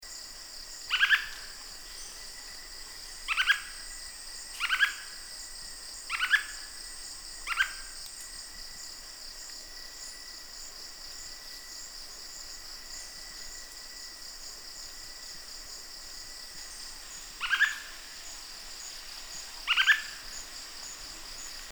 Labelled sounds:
White-chinned Woodcreeper (Dendrocincla merula)
- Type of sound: song
- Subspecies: bartletti
- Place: Mitu, Vaupes, Colombia
- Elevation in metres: 190
- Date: 2011-06-09 10:00
- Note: natural vocalization, from a bird away from an antswarm